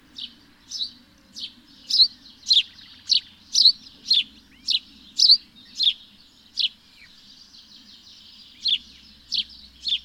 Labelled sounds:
House Sparrow (Passer domesticus)
- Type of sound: song
- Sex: male
- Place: Vierville, Manche, Normandie, France
- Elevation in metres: 10
- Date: 2019-04-24 15:00